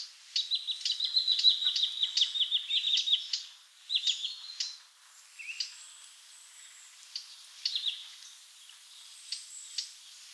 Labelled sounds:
Wood Sandpiper (Tringa glareola)
- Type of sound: call, flight call
- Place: Zellsee Süd, Weilheim-Schongau (near Wessobrunn), Oberbayern, Bayern, Germany
- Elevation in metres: 600
- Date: 2022-08-30 09:50